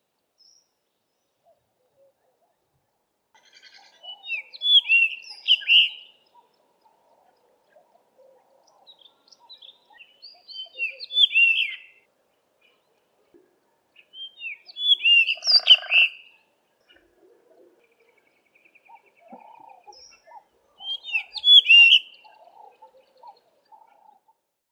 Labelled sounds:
Cape Rock Thrush (Monticola rupestris)
- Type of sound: song